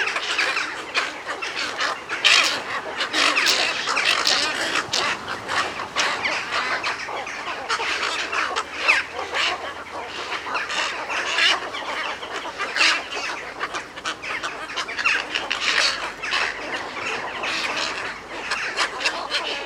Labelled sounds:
Western Cattle Egret (Bubulcus ibis)